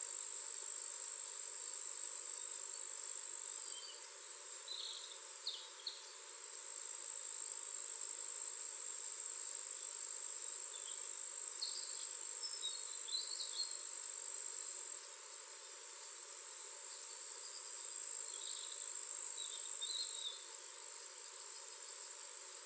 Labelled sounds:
European Robin (Erithacus rubecula)
- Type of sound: song